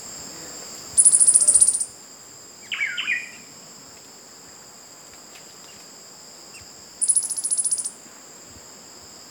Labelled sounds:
Ornate Stipplethroat (Epinecrophylla ornata)
- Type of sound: song
- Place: Plataforma, San Martin, Peru
- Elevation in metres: 1600
- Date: 2013-06-26 13:30